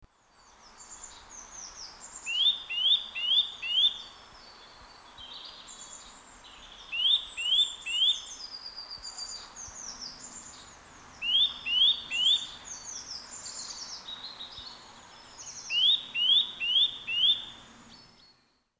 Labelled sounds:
Eurasian Nuthatch (Sitta europaea)
- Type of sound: call
- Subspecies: caesia
- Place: Gomshall, Surrey, United Kingdom
- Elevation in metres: 100